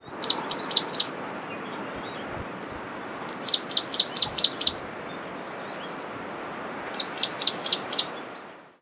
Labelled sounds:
Karoo Prinia (Prinia maculosa)
- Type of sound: call
- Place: Heidelberg (near Still Bay), South Cape DC, Western Cape, South Africa
- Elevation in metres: 40
- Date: 2018-03-20 16:00
- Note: Called at first from dense large bush